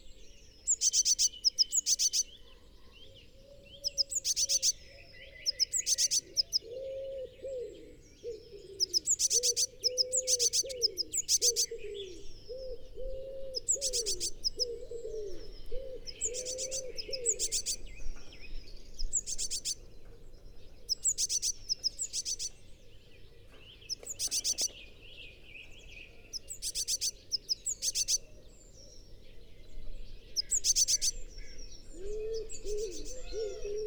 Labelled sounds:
Eurasian Blue Tit (Cyanistes caeruleus)
- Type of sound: call